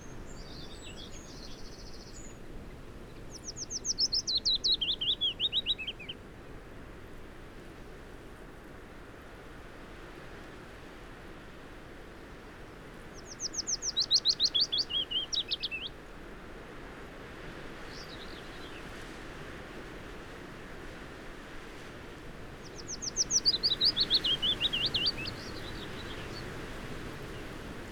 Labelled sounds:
Willow Warbler (Phylloscopus trochilus)
- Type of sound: song